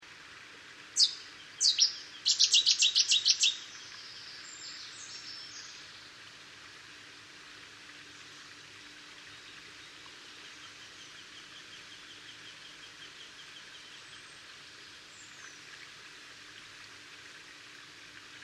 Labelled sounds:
Cetti's Warbler (Cettia cetti)
- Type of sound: song
- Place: Esparreguera, riu Llobregat, Catalonia, Spain
- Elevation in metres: 70
- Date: 2017-04-12 11:30